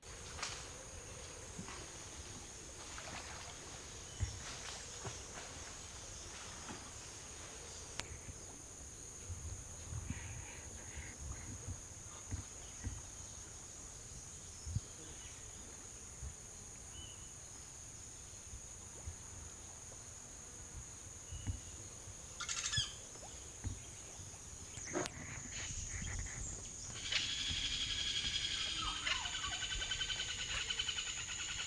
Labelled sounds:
Ringed Kingfisher (Megaceryle torquata)